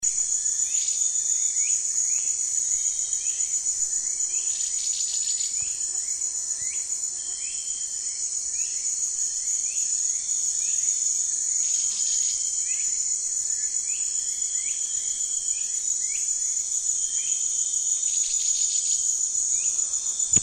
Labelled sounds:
Rufous-bellied Euphonia (Euphonia rufiventris)
- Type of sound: call, song
- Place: San Lorenzo, Loreto, Peru
- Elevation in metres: 160
- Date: 2013-06-09 17:30